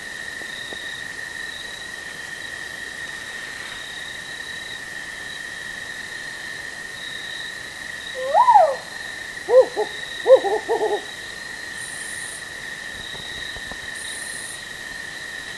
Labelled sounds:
African Wood Owl (Strix woodfordii)